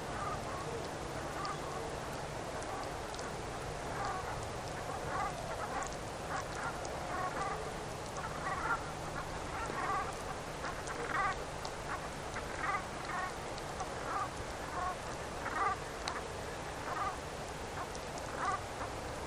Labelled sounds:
Brant Goose (Branta bernicla)
- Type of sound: flight call, nocturnal flight call
- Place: Arrondissement de Vannes (near Sérent), Morbihan, Brittany, France
- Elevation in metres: 60
- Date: 2024-03-12 04:00